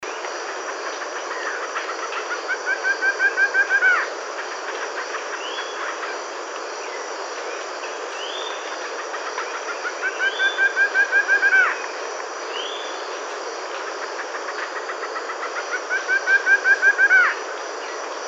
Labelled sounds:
Plain-winged Antshrike (Thamnophilus schistaceus)
- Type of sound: song
- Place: Amazonia Lodge, Manu, Madre de Dios, Peru
- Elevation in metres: 480
- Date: 2018-05-28 10:15
- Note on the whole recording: I find this AS somehow a little non-descript in its song, and am therefore not entirely certain ID is correct